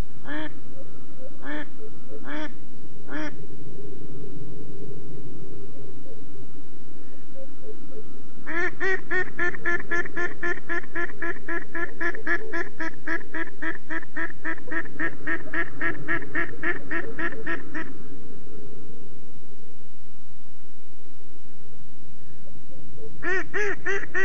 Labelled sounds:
Mallard (Anas platyrhynchos)
- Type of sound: call